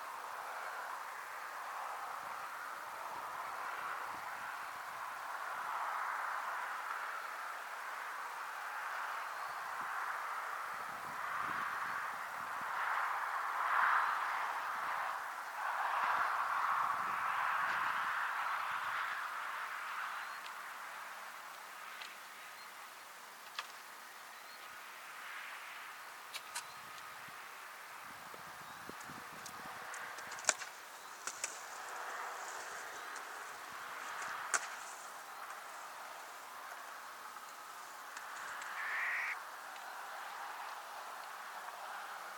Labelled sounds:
American Barn Owl (Tyto furcata)
- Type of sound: flight call